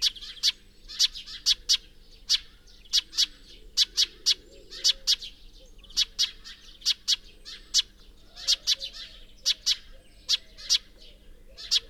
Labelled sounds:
Eurasian Tree Sparrow (Passer montanus)
- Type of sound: call